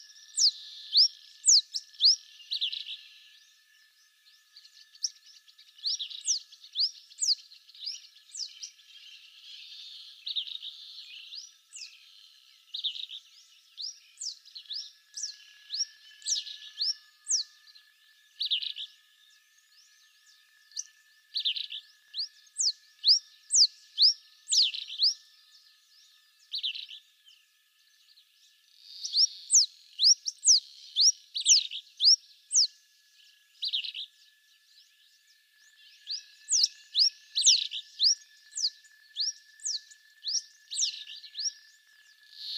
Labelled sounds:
Blue-and-yellow Tanager (Rauenia bonariensis)
- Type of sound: dawn song